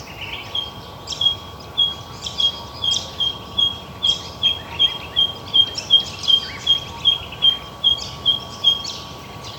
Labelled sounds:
White-throated Honeyeater (Melithreptus albogularis)
- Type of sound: call
- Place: Charles Darwin University, Darwin Municipality, Northern Territory, Australia
- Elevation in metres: 10
- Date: 2021-04-18 06:43